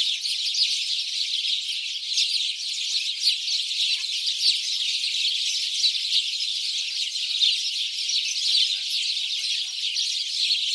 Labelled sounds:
House Sparrow (Passer domesticus)
- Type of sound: song